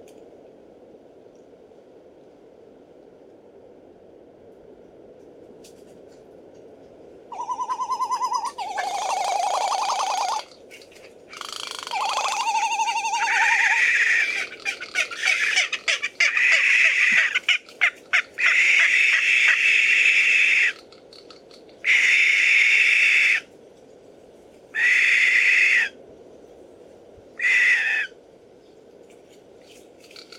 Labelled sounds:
Great Frigatebird (Fregata minor)